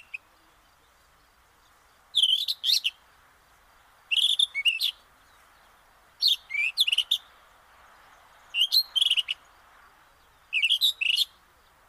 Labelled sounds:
Rufous-tailed Scrub Robin (Cercotrichas galactotes)
- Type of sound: song